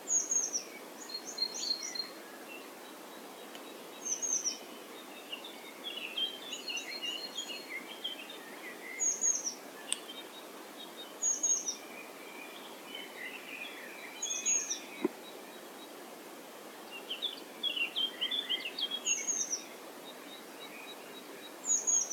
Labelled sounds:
Eurasian Blue Tit (Cyanistes caeruleus)